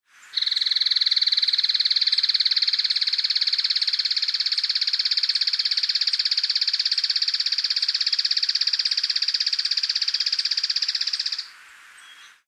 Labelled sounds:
Trilling Tapaculo (Scytalopus parvirostris)